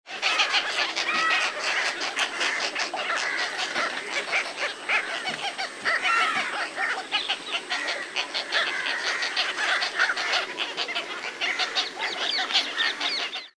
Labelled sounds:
Little Cormorant (Microcarbo niger)